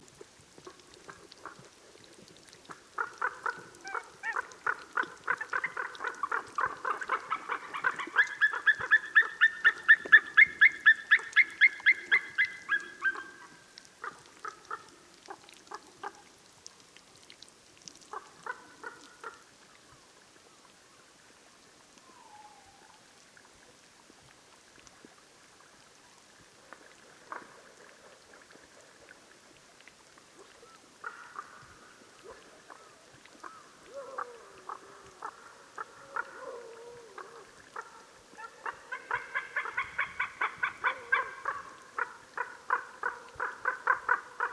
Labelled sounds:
White-tailed Eagle (Haliaeetus albicilla)
- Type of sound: alarm call, song
- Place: Karlsøy, Troms, Norway
- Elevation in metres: 750
- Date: 2018-04-14 07:00
- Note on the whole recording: Eagle alarming against Northern raven. Zoom F4 Telinga Pro-x stereo